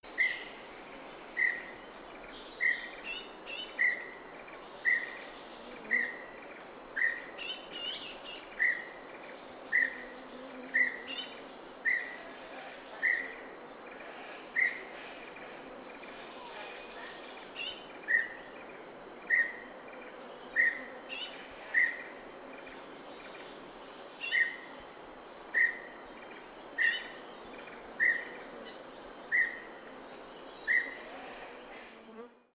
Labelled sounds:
Blue-eared Barbet (Psilopogon duvaucelii)
- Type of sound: song
- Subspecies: duvaucelii
- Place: Sarawak; Sri Aman Division, Batang Ai National Park, Lubang Baya field station, Malaysia
- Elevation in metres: 150
- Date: 2017-10-03 08:50
- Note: "warm up" song(?); canopy of primary forest Field Number: SWK2017 JRS 115